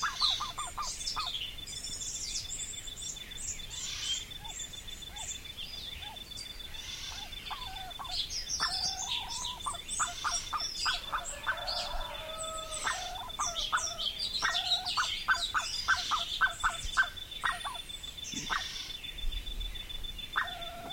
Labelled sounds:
Band-tailed Guan (Penelope argyrotis)
- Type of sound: call